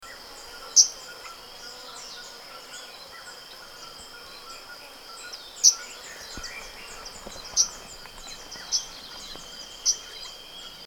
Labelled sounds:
White-tailed Blue Flycatcher (Elminia albicauda)
- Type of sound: call
- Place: Dzalamyama - s of lodge nr dambo, Central Region, Malawi
- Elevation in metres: 1200
- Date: 2015-11-27 07:45